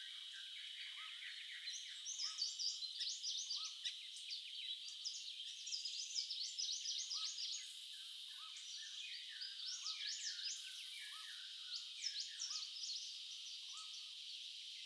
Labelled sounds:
Claudia's Leaf Warbler (Phylloscopus claudiae)
- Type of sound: song
- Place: Sa Mu Pass, Hướng Phùng, Hướng Hóa, Quảng Trị, Vietnam
- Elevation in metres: 1000
- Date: 2019-03-14 09:30
- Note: Approximate location, didn't have exact GPS ref. but we were near highpoint of pass Bird feeding and calling in trees by roadside Definitely a phylloscopus warbler trying to figure out which one Recording has had high pass filter applied 24dB 3000hz edit reviewed on ebird by Craig Robson who has indicated it sounds better for Claudia's which he observed in the same area around that time